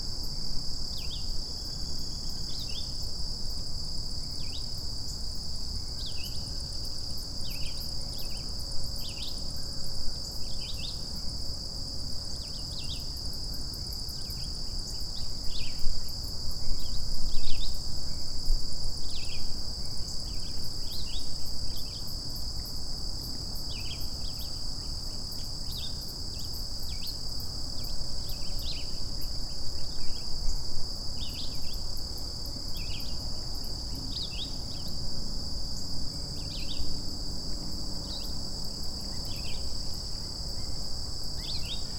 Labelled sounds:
Red-eyed Vireo (Vireo olivaceus)
- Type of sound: song
- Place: 12 (near Bossier City), Bossier Parish, Louisiana, United States
- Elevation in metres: 50
- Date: 2013-08-16 08:08